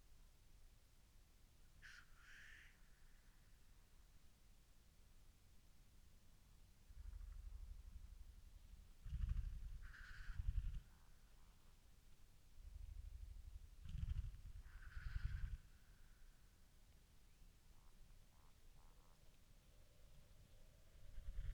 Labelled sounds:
Black Grouse (Lyrurus tetrix)